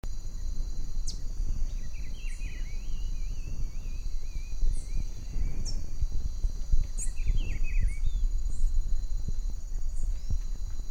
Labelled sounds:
Green Honeycreeper (Chlorophanes spiza)
- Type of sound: call
- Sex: male
- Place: Manaus, Amazonas, Brazil
- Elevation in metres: 130
- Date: 2010-12-10 09:00